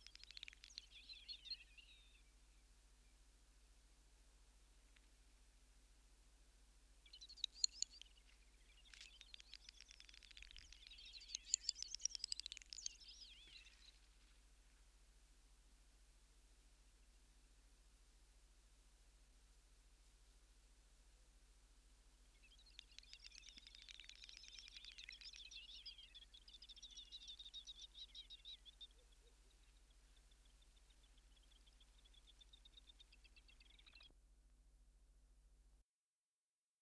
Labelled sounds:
Great Snipe (Gallinago media)